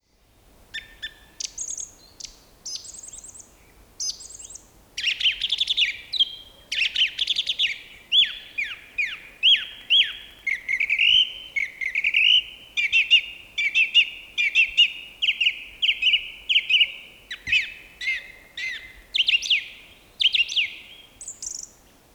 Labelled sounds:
Song Thrush (Turdus philomelos)
- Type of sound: song
- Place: Mercantour National Park (near Saorge), Alpes-Maritimes, Provence-Alpes-Côte d'Azur, France
- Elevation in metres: 1400
- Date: 2015-04-13 20:30
- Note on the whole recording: After sunset. A hunting bat can be heard too